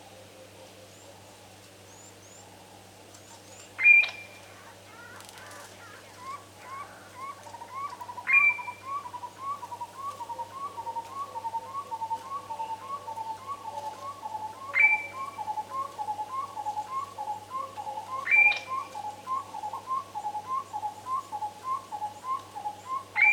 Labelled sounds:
Fork-tailed Drongo (Dicrurus adsimilis)
- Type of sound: call